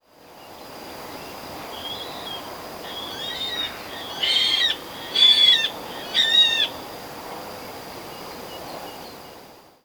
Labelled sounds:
Water Rail (Rallus aquaticus)
- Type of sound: song
- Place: Marjal dels Moros (Sagunt), Valencia, Comunidad Valenciana, Spain
- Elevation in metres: 0
- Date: 2020-06-18 06:54
- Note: Entorno de carrizo, lámina de agua somera y Tamarix